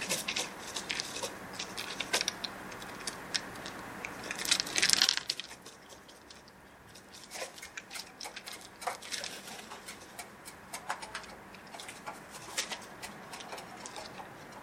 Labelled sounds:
Hooded Crow (Corvus cornix)